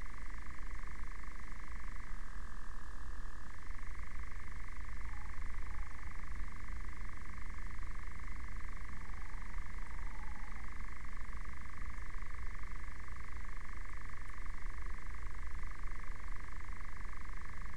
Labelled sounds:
European Nightjar (Caprimulgus europaeus)
- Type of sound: song